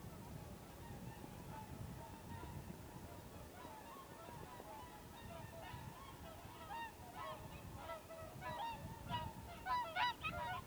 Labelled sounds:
Whooper Swan (Cygnus cygnus)
- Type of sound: flight call
- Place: Gmina Góra (near Nowa Wioska), Góra County, Lower Silesian Voivodeship, Poland
- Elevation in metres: 80
- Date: 2023-01-22 09:50
- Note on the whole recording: Small gravel pit with water adjacent to coniferous forest and farmland. Flock of 226 C.cygnus (195 adults and 31 imm.) and 8 C.columbianus bewickii (5 adults and 3 imm.) partially on the water and maize stubble. Some C.cygnus take off and in flight . No edit. The same birds as on XC819923, XC819925, XC819929